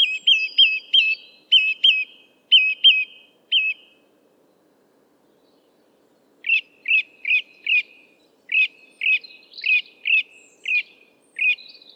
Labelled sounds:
Song Thrush (Turdus philomelos)
- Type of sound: song